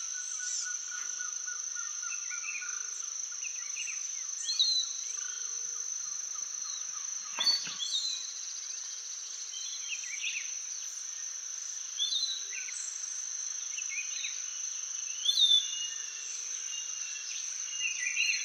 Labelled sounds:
Piratic Flycatcher (Legatus leucophaius)
- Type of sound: song